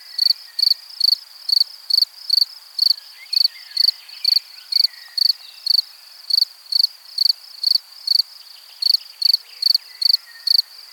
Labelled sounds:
Field Cricket (Gryllus campestris)
- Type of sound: courtship song